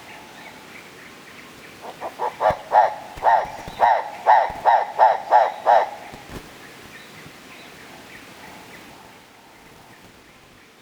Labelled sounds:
Hartlaub's Turaco (Tauraco hartlaubi)
- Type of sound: song
- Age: adult
- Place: Highridge (near Nairobi), Westlands, Nairobi County, Kenya
- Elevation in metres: 1700
- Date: 2023-06-08 07:00